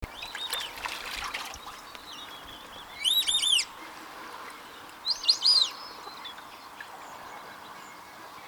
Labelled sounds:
White-faced Whistling Duck (Dendrocygna viduata)
- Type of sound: call
- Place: Pensthorpe, Norfolk, United Kingdom
- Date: 2001-05-02
- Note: A free-flying feral population